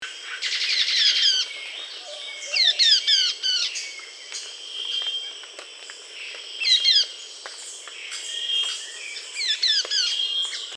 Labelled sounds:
Long-winged Antwren (Myrmotherula longipennis)
- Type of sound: call
- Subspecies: paraensis
- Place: Cristalino Jungle Lodge, MT, Brazil
- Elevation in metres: 250
- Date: 2009-09-10 09:45